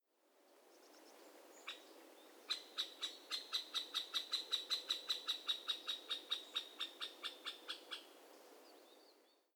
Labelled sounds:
Middle Spotted Woodpecker (Dendrocoptes medius)
- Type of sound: call
- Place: Gmina Białośliwie (near Dębówko Nowe), Powiat pilski, wielkopolskie, Poland
- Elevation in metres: 90
- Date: 2019-08-22 07:15
- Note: Orchards and groups of trees on the edge of Noteć river valley, high pass filter 300 Hz 48 dB, ZOOM H1